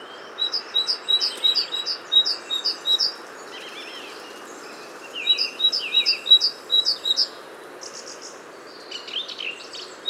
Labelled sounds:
Great Tit (Parus major)
- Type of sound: song
- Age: adult
- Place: Basildon District (near Billericay), Essex, England, United Kingdom
- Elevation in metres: 70
- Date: 2022-01-29 07:30
- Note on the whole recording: The bird was in an area of scrub and small trees in a small country park